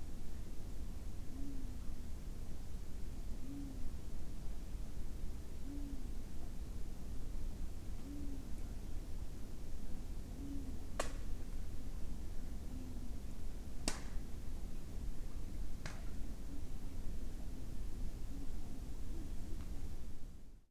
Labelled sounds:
Long-eared Owl (Asio otus)